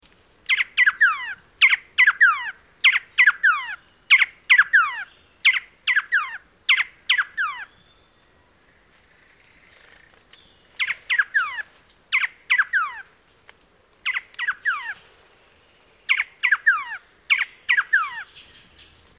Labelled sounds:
Coraya Wren (Pheugopedius coraya)
- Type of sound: call
- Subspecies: griseipectus
- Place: Yasuní Research Station, Parque Nacional Yasuní, Orellana, Ecuador
- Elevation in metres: 250
- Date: 2010-08-19 10:50